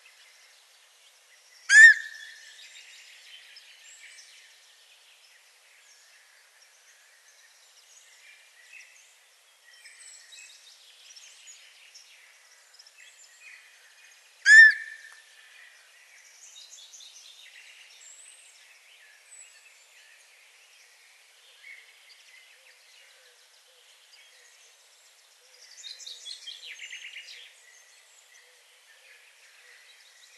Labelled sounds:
Greater Spotted Eagle (Clanga clanga)
- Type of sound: call